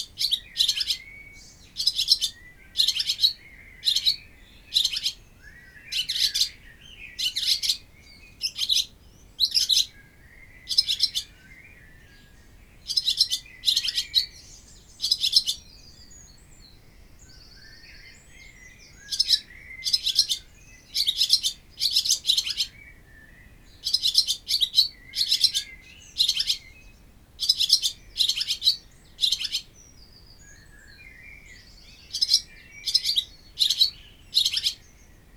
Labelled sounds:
Barn Swallow (Hirundo rustica)
- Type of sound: song